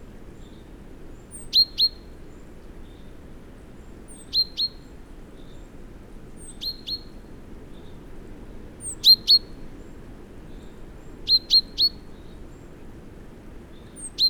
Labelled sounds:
Common Chaffinch (Fringilla coelebs)
- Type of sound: call